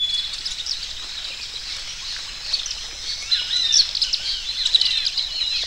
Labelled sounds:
Short-tailed Swift (Chaetura brachyura)
- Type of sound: call
- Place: Finca Vuelta Larga, Sucre, Venezuela
- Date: 2003-07-28 18:00
- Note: ID certainty 100%. (Archiv. tape 173 side A track 14 seq. A)